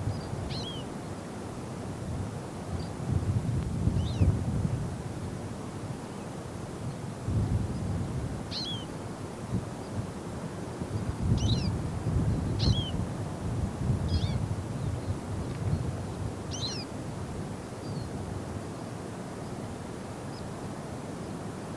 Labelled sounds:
Yellow-rumped Siskin (Spinus uropygialis)
- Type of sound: call